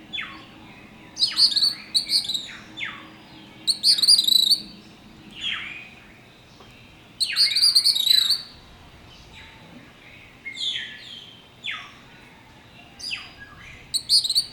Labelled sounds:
Grey Kingbird (Tyrannus dominicensis)